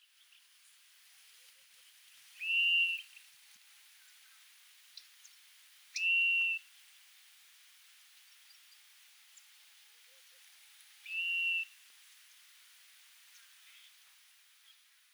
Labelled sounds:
Brubru (Nilaus afer)
- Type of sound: song
- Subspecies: afer
- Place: Lompoul, Louga Region, Senegal
- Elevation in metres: 20
- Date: 2017-03-11 09:45
- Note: Singing three times